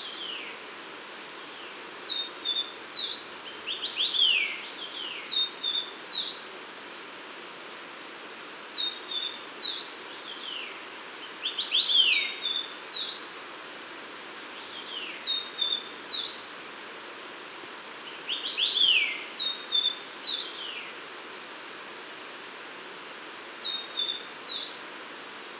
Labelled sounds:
Taiwan Vivid Niltava (Niltava vivida)
- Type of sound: song